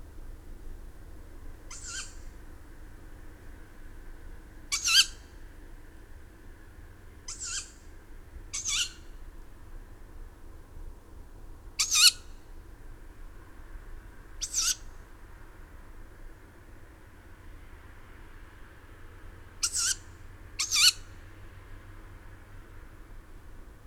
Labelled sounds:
Tawny Owl (Strix aluco)
- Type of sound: call